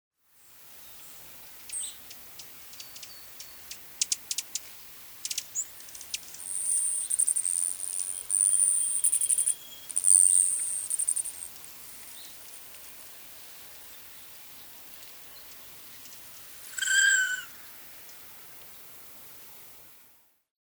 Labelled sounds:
Allen's Hummingbird (Selasphorus sasin)
- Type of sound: flight call
- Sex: male
- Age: adult
- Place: Tijuana Slough National Wildlife Refuge visitor center, Imperial Beach, San Diego County, California, United States
- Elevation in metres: 0
- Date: 2021-12-11 09:24